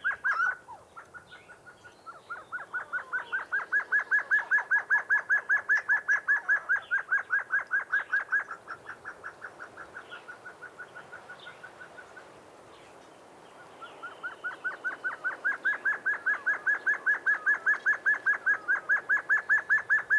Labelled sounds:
Mountain Quail (Oreortyx pictus)
- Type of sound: call